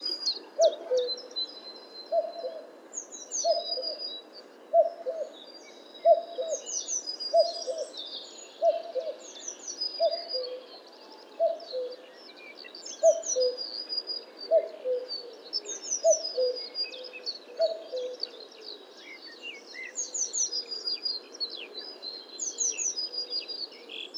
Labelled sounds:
Common Cuckoo (Cuculus canorus)
- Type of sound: call
- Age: adult
- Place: Čížkov, Plzeň-jih, Plzeňský kraj, Czech Republic
- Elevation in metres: 600
- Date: 2021-05-09 08:30